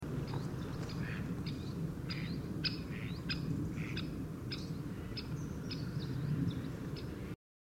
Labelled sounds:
Great Spotted Woodpecker (Dendrocopos major)
- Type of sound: call
- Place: Versailleux, Ain, Auvergne-Rhône-Alpes, France
- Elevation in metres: 280
- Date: 2018-11-03 17:30